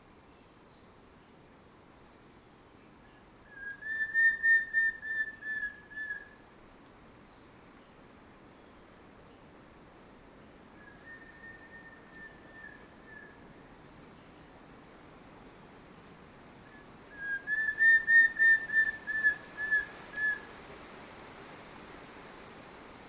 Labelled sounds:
Streak-chested Antpitta (Hylopezus perspicillatus)
- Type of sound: song